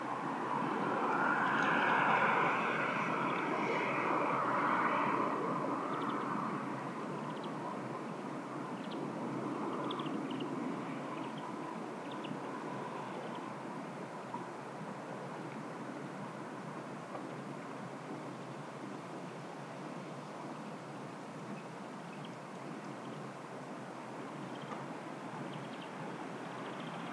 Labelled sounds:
European Greenfinch (Chloris chloris)
- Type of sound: call, flight call
- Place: Bobingen / Schwettinger -in Bayern, Germany
- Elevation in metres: 516
- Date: 2022-01-29